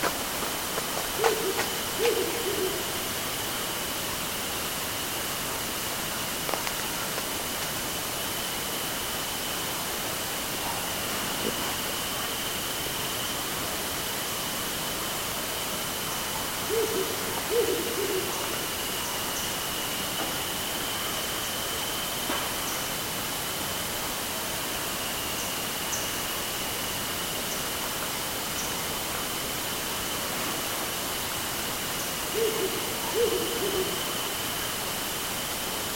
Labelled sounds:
African Wood Owl (Strix woodfordii)
- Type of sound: call